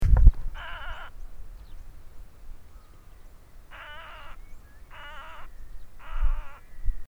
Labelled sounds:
Little Egret (Egretta garzetta)
- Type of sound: flight call
- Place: South Holland District, Lincolnshire, England, United Kingdom
- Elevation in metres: 0
- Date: 2022-01-12 09:00
- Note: Four flight calls from bird over salt marsh